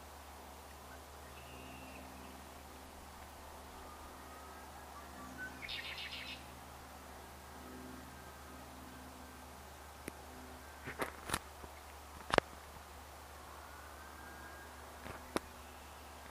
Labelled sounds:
Red-winged Blackbird (Agelaius phoeniceus)